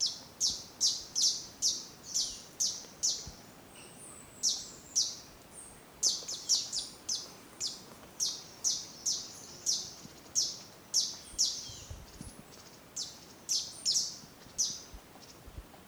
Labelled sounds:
Brown Violetear (Colibri delphinae)
- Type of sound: song